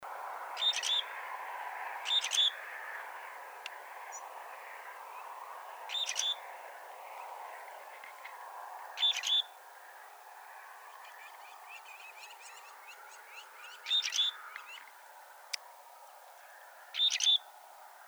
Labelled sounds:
Somali Fiscal (Lanius somalicus)
- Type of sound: song
- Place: Marsabit County, Kenya
- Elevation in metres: 500
- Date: 2018-11-17 06:38